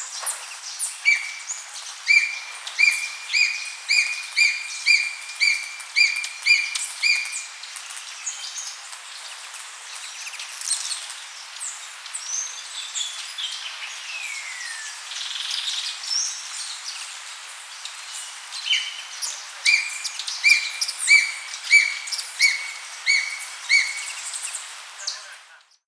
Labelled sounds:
Ornate Hawk-Eagle (Spizaetus ornatus)